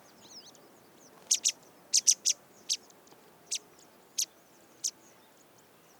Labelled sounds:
Paddyfield Pipit (Anthus rufulus)
- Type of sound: call
- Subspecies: rufulus
- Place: Amarapura, Mandalay, Myanmar
- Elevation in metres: 70
- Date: 2019-10-28 09:59